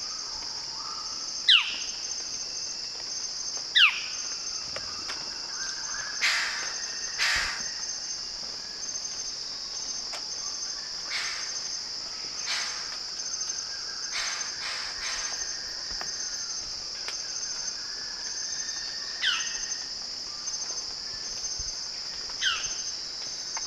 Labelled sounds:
Wilson's Bird-of-paradise (Diphyllodes respublica)